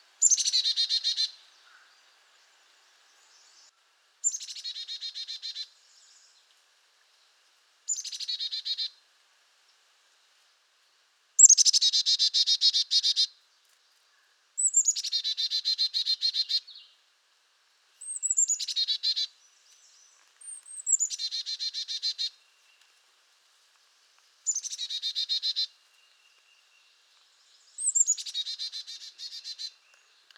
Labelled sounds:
Carolina Chickadee (Poecile carolinensis)
- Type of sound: alarm call
- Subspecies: extimus
- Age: adult
- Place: Pulltite Campground, Ozark National Scenic Riverways, Missouri, United States
- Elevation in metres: 240
- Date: 2023-05-22 10:30
- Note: seemed alarmed, perhaps at me, so I left; carrying food